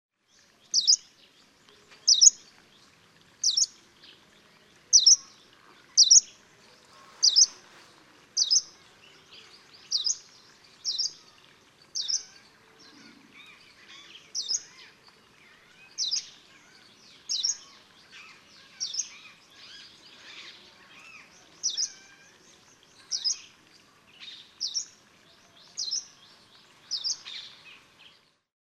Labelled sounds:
Hume's Leaf Warbler (Phylloscopus humei)
- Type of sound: call
- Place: Keoladeo National Park, Bharatpur, Rajasthan, India
- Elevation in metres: 170
- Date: 2019-02-19 10:15